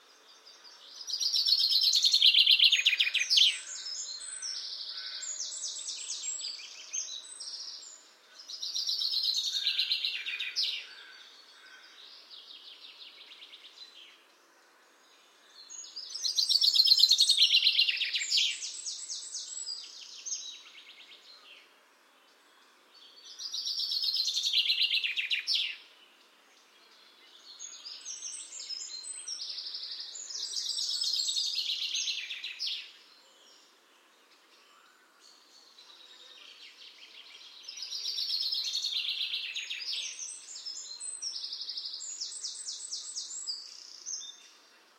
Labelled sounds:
Common Chaffinch (Fringilla coelebs)
- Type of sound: song
- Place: Marmirolo, Mantova, Lombardia, Italy
- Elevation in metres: 40
- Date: 2015-04-18 10:00